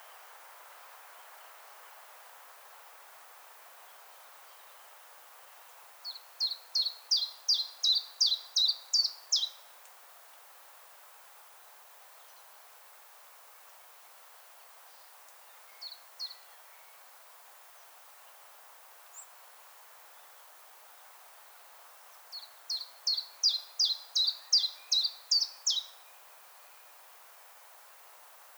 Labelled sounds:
Common Chiffchaff (Phylloscopus collybita)
- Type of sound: song
- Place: Arrondissement de Dijon (near Poiseul-lès-Saulx), Côte-d'Or, Bourgogne-Franche-Comté, France
- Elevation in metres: 460
- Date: 2024-04-06 08:30